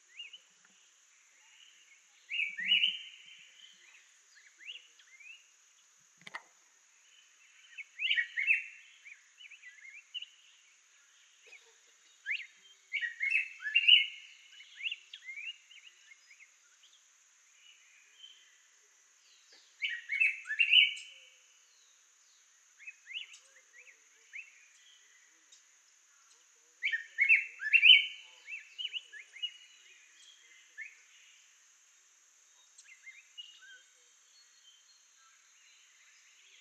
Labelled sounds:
Yellow Grosbeak (Pheucticus chrysopeplus)
- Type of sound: song